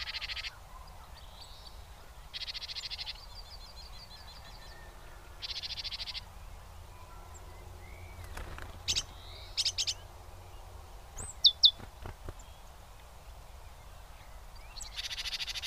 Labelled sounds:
Great Tit (Parus major)
- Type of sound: call